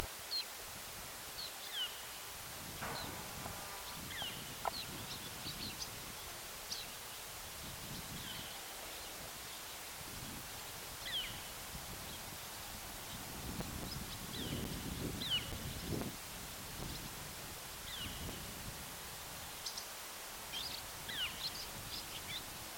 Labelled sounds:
Northern Flicker (Colaptes auratus)
- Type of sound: call
- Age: adult
- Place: Clallam County, Washington, United States
- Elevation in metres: 0
- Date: 2020-08-10 10:32
- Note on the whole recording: habitat: lagoon side of a sand spit on the strait of juan de fuca. Open water to beach to grassy plain to tidal muddy lagoon to steep hillside with doug fir and cedar trees. a flock of barn and tree swallows closer in the foreground than the flicker. some wind noise